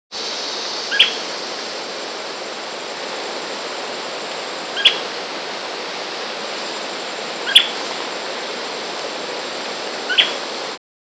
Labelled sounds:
Riverside Wren (Cantorchilus semibadius)
- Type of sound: call
- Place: Parque Naccional Manuel Antonio, Costa Rica
- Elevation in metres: 80
- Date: 2015-08-07 14:44